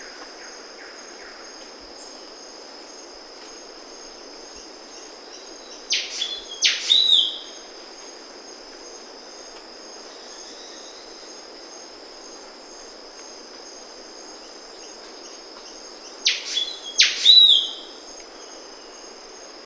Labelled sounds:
Chestnut-backed Jewel-babbler (Ptilorrhoa castanonota)
- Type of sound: call